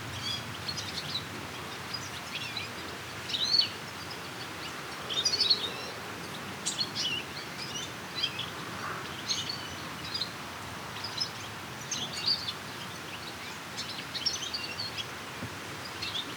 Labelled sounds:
European Goldfinch (Carduelis carduelis)